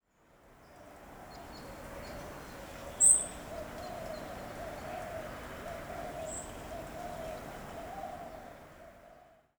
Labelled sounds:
Grey-backed Thrush (Turdus hortulorum)
- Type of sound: call, flight call
- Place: Tianlin Community, Shanghai, China
- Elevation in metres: 10
- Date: 2022-12-07 07:22